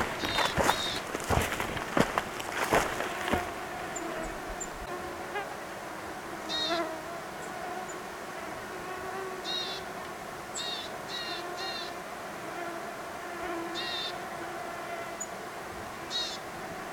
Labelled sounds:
Grey-headed Chickadee (Poecile cinctus)
- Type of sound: call